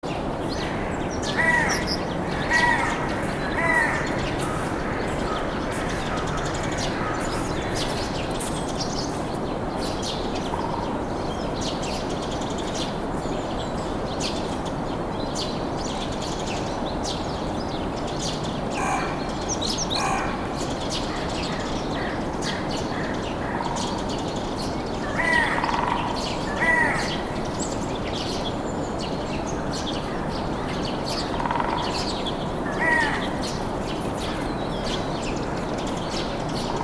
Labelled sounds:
Hooded Crow (Corvus cornix)
- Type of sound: call, song
- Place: Cheboksary, gorod Cheboksary, Chuvashia, Russian Federation
- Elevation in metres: 150
- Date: 2014-03-12 08:30